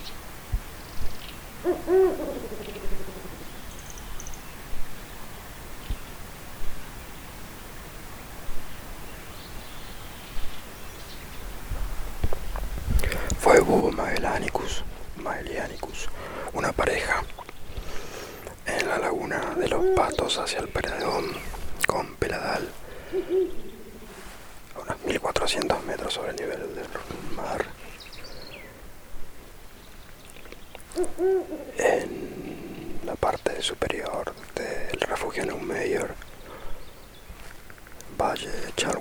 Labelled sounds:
Lesser Horned Owl (Bubo magellanicus)
- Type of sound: song